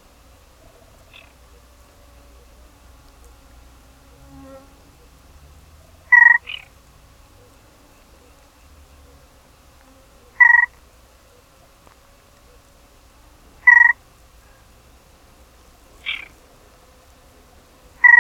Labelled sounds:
Swinhoe's Rail (Coturnicops exquisitus)
- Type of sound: song